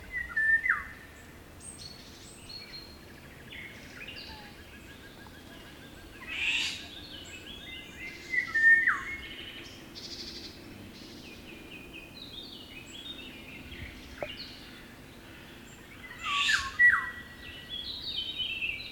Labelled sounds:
Eurasian Golden Oriole (Oriolus oriolus)
- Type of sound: duet, song
- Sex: female, male
- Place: Suzzara, Provincia di Mantova, Lombardia, Italy
- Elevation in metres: 30
- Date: 2021-05-16 07:30